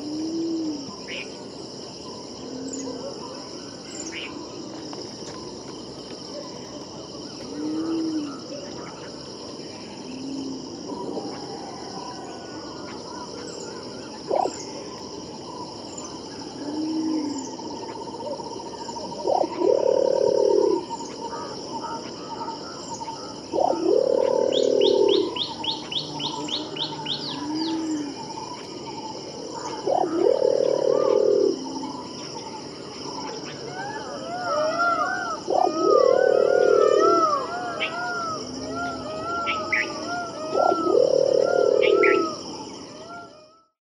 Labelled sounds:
Green Imperial Pigeon (Ducula aenea)